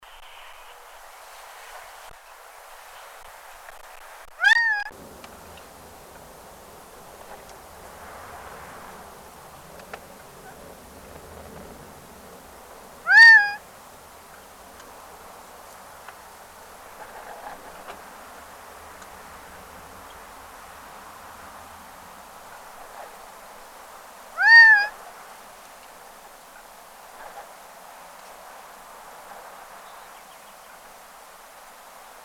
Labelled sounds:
Gambel's Quail (Callipepla gambelii)
- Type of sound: call
- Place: Yucca Valley, San Bernardino County, California, United States
- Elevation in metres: 1300
- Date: 1999-04-24 9:30